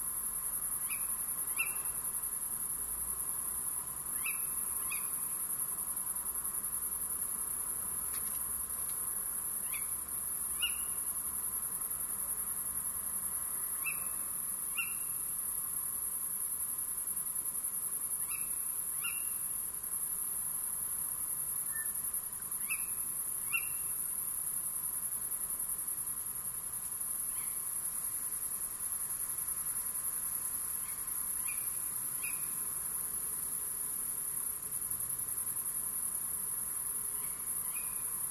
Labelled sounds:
Tawny Owl (Strix aluco)
- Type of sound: call